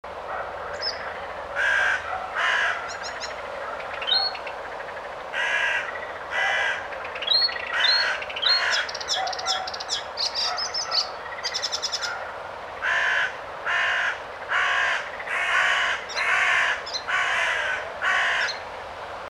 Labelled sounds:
Icterine Warbler (Hippolais icterina)
- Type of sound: song
- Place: Warszawa, Wyścigi, Poland
- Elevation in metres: 100
- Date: 2012-05-22 13:06